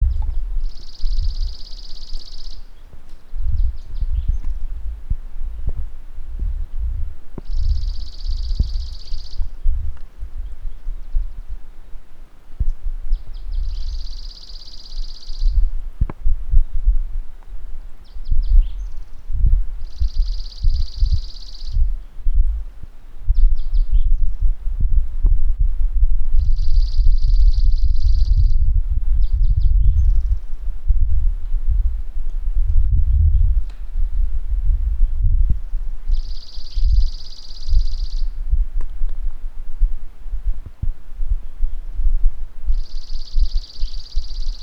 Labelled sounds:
Chipping Sparrow (Spizella passerina)
- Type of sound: song
- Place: Carpenter Canyon, Spring Mountains, United States
- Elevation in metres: 2300
- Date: 2012-06-12 9:00